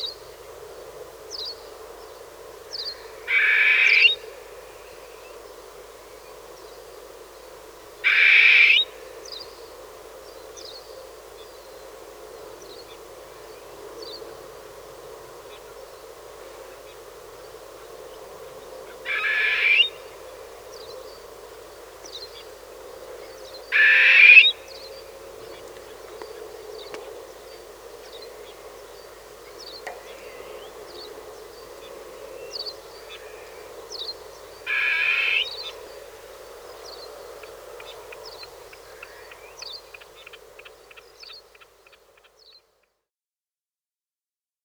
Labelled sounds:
Barbary Partridge (Alectoris barbara)
- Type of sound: song